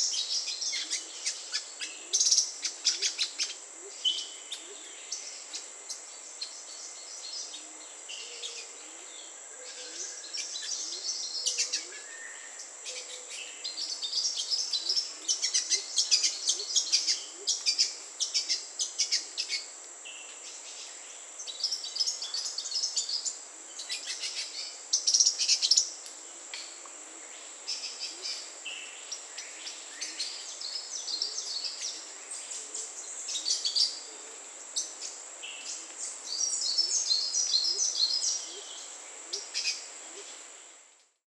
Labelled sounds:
Large-billed Scrubwren (Sericornis magnirostra)